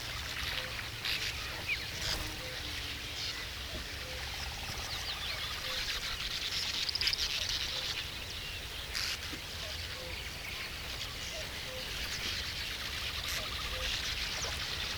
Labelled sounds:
Sand Martin (Riparia riparia)